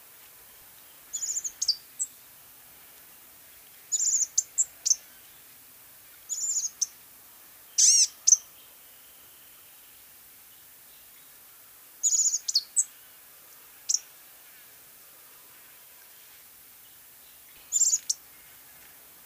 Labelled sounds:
Blue-grey Gnatcatcher (Polioptila caerulea)
- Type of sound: song
- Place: Otay Mountain, near Dulzura, San Diego County, California, United States
- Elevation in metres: 1000
- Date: 2020-06-12 08:58
- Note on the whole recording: one of a pair making these odd vocalizations that I assume is a song